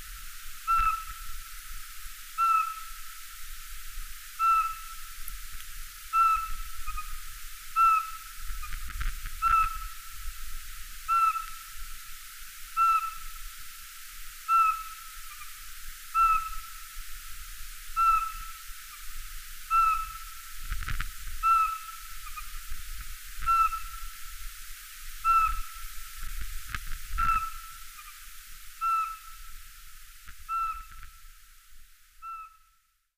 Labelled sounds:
Eurasian Pygmy Owl (Glaucidium passerinum)
- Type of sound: song